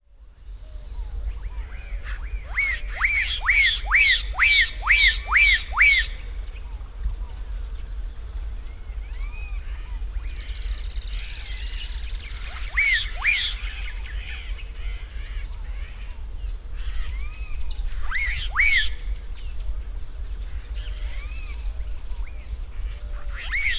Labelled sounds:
Black-capped Donacobius (Donacobius atricapilla)
- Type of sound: call
- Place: Lagoa da Confusão, Tocantins, Brazil
- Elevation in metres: 180
- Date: 2016-11-14 07:00
- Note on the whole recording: Small marsh with the tall grass and bushes